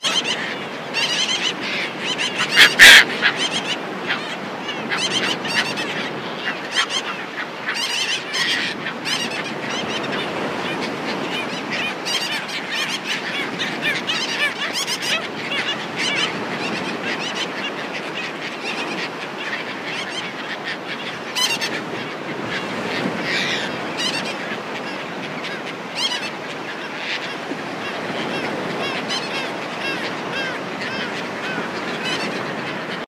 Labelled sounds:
Gull-billed Tern (Gelochelidon nilotica)
- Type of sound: alarm call, call
- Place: Chandeleur Islands, Breton Sound NWR, St. Bernard Parish, United States
- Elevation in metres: 0
- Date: 2015-07-10 09:00